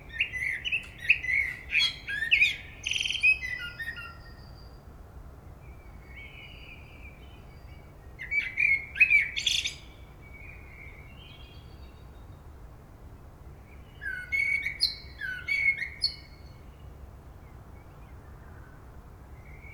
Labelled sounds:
Common Blackbird (Turdus merula)
- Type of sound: song